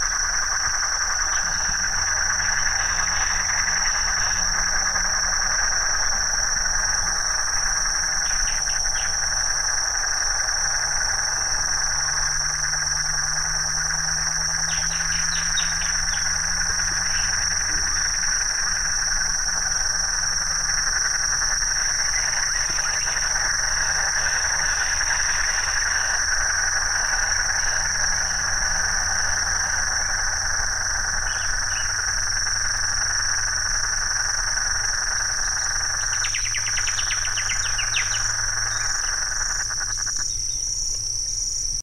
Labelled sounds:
Greater Ani (Crotophaga major)
- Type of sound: call